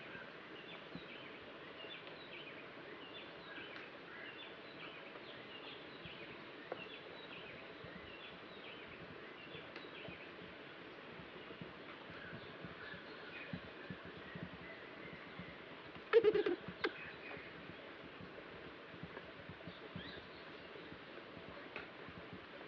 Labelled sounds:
Andean Motmot (Momotus aequatorialis)
- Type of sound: call